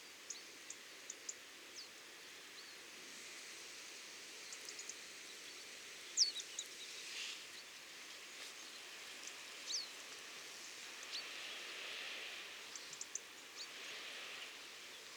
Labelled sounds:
Common Reed Bunting (Emberiza schoeniclus)
- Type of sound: flight call
- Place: National Nature Reserve of the Somme (near Saint-Quentin-en-Tourmont), Somme, Hauts-de-France, France
- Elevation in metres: 10
- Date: 2022-10-22 09:00
- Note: Id certainty 80%